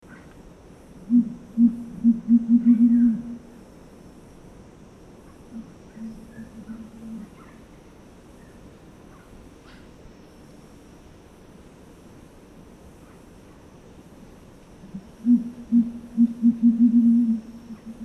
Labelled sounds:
Goliath Imperial Pigeon (Ducula goliath)
- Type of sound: song
- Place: Parc Provincial de La Riviere Bleue, New Caledonia, France
- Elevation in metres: 550
- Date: 2015-12-23 18:30